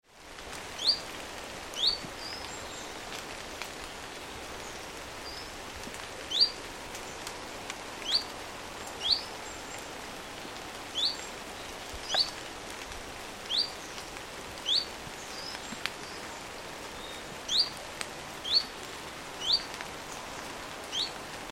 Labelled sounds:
Common Chiffchaff (Phylloscopus collybita)
- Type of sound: call
- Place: Sisalde, Ames, A Coruña, Galicia, Spain
- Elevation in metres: 30
- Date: 2021-10-16 09:00
- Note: Its raining. A chiffchaff calling meanwhile fluttering between a willow branches